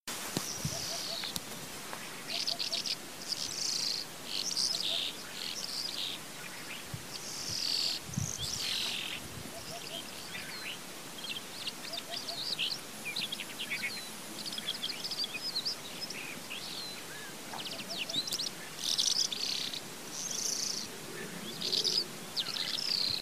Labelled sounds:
Calandra Lark (Melanocorypha calandra)
- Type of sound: song
- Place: Kakheti, Georgia
- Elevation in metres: 750
- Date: 2017-05-13 08:00